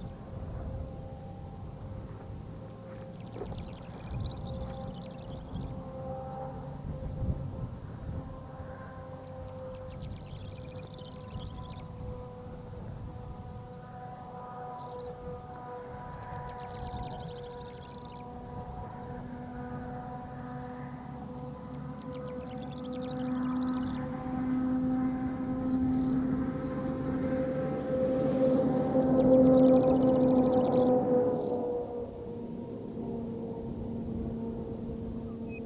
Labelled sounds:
Dupont's Lark (Chersophilus duponti)